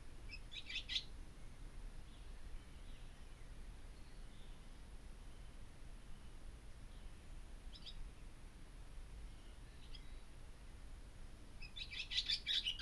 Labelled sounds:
Barn Swallow (Hirundo rustica)